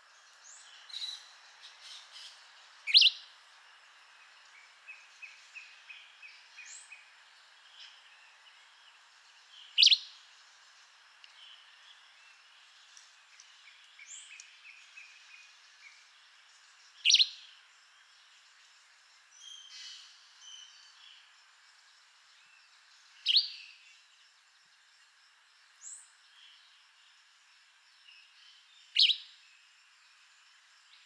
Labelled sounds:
Yellow-green Vireo (Vireo flavoviridis)
- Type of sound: song